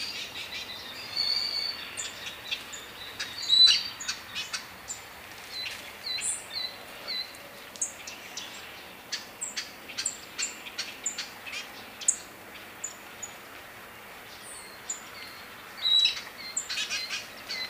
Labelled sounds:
Northern Beardless Tyrannulet (Camptostoma imberbe)
- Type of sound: call